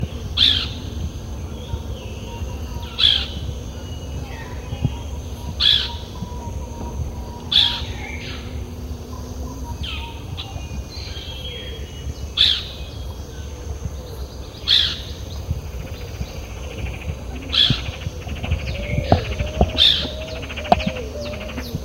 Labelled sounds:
Long-billed Honeyeater (Melilestes megarhynchus)
- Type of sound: song
- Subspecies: vagans
- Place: Waropen Atas, Papua, Indonesia
- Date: 2007-05-17 06:10